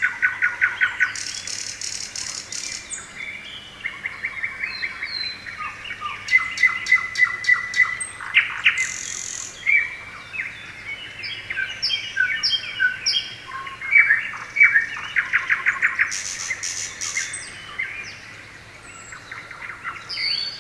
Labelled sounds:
Thrush Nightingale (Luscinia luscinia)
- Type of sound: song